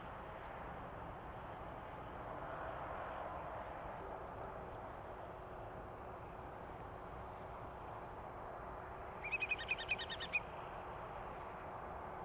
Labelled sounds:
Eurasian Whimbrel (Numenius phaeopus)
- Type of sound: flight call